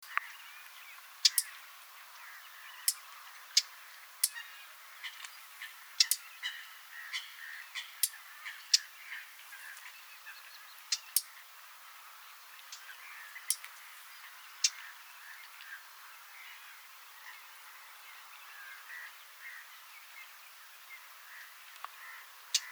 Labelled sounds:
Paddyfield Warbler (Acrocephalus agricola)
- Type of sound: call
- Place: Ranthambhore National Park, Rajasthan, India
- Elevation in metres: 300
- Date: 2018-01-18 09:00
- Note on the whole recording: Contact calls from two birds in nearby bushes